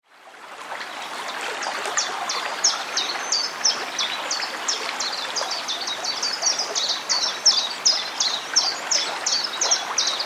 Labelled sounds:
Common Chiffchaff (Phylloscopus collybita)
- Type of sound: song
- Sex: male
- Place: Sisalde, Ames, A Coruña, Galicia, Spain
- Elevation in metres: 30
- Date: 2021-12-31 12:30
- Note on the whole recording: Three males singing at the same time in the ash trees on the bank of the river Sar